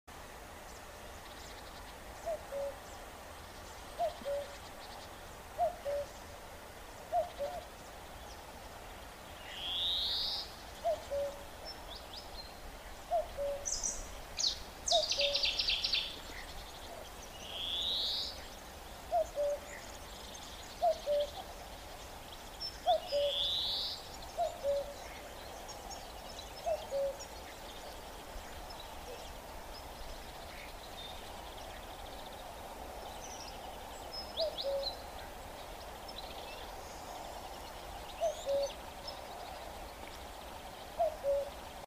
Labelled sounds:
Common Cuckoo (Cuculus canorus)
- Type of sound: song
- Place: arroyo algarbe, hinojos, huelva, andalucía, Spain
- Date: 2016-03-26